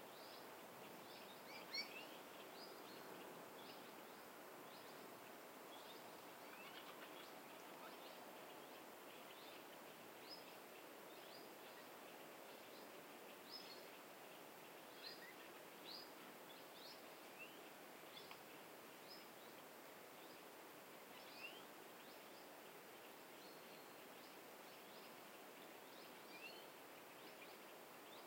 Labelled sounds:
Fieldfare (Turdus pilaris)